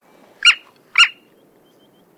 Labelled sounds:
Long-tailed Jaeger (Stercorarius longicaudus)
- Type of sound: alarm call
- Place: Piesjänkä, Utsjoki, Lapland, Finland
- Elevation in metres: 340
- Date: 2012-06-04 07:00